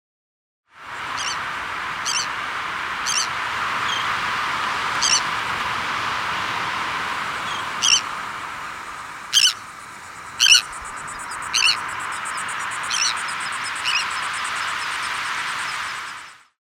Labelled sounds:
Cabot's Tern (Thalasseus acuflavidus)
- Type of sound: flight call
- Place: Playalinda Beach, Canaveral NS, Brevard County, Florida, United States
- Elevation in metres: 0
- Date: 2014-09-04 12:04